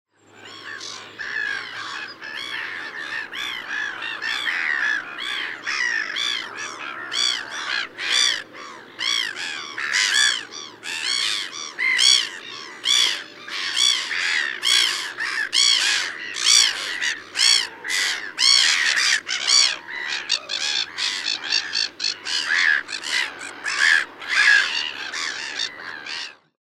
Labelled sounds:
Brown-hooded Gull (Chroicocephalus maculipennis)